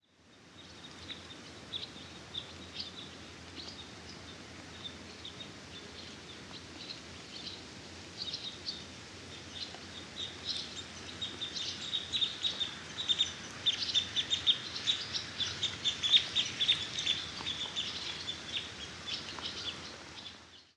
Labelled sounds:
Parrot Crossbill (Loxia pytyopsittacus)